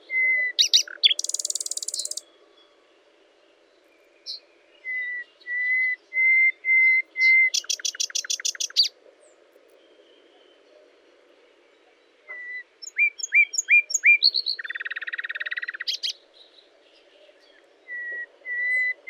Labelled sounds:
Common Nightingale (Luscinia megarhynchos)
- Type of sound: song